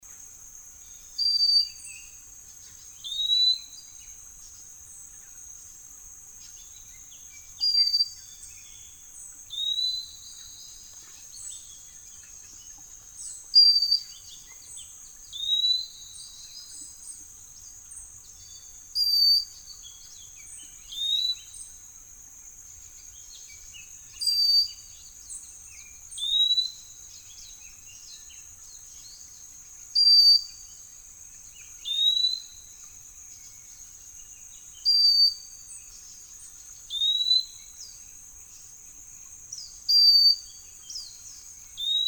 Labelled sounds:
Pygmy Cupwing (Pnoepyga pusilla)
- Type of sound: song
- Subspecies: harterti
- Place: Bukit Fraser, border of Pahang and Selangor, Malaysia
- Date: 2010-06-05 17:50
- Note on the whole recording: In thick understory along New Road, bird not seen